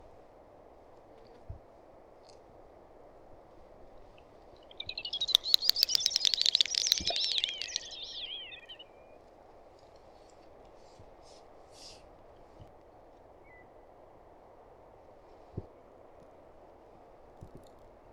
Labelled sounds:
Great Snipe (Gallinago media)
- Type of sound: song
- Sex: male
- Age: adult
- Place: Flatruet, Härjedalen, Jämtlands län, Sweden
- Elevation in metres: 950
- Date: 2022-06-23 23:00